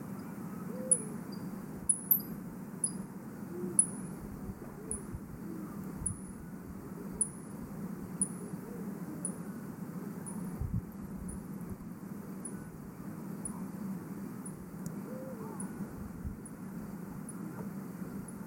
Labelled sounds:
Eurasian Eagle-Owl (Bubo bubo)